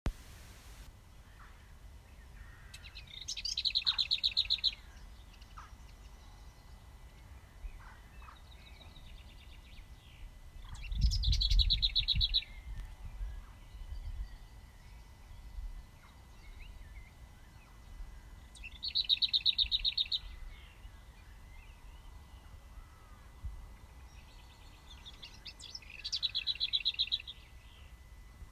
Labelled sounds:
Lesser Whitethroat (Curruca curruca)
- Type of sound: song
- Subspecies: curruca
- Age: adult
- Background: Rook (Corvus frugilegus)
- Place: Great Britain (near Belbroughton), Worcestershire, England, United Kingdom
- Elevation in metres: 140
- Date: 2019-05-22 13:00
- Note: Recorded on iphone